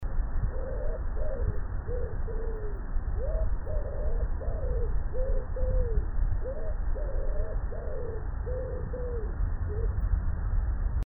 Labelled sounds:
Common Wood Pigeon (Columba palumbus)
- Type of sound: song
- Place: Mammendorf, Oberbayern, Bayern, Germany
- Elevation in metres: 550
- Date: 2017-08-06 08:00
- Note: Editing: Low-pass cut, some amplification. Equipment: Olympus WS-822 digital recorder with Audio-technica ATR 6550 shotgun